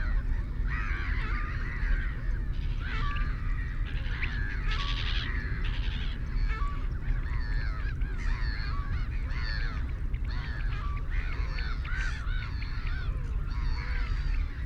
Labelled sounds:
Black-headed Gull (Chroicocephalus ridibundus)
- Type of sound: call